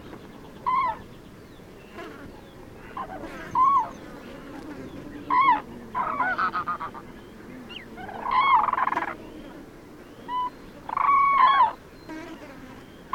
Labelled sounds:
Siberian Crane (Leucogeranus leucogeranus)
- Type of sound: flight call